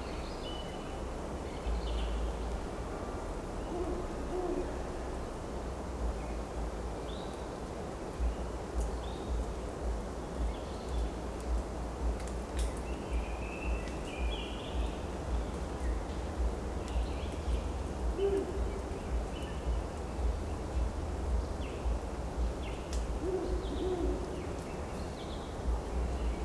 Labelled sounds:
Ural Owl (Strix uralensis)